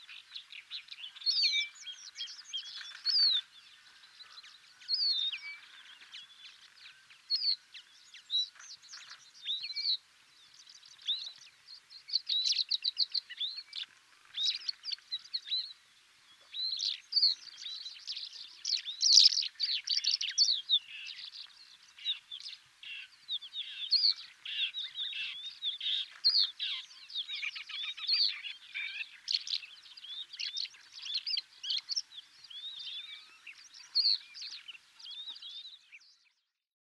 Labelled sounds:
Red-capped Lark (Calandrella cinerea)
- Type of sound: song